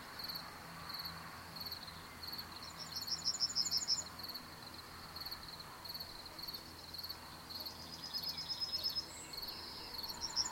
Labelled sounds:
Yellowhammer (Emberiza citrinella)
- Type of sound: song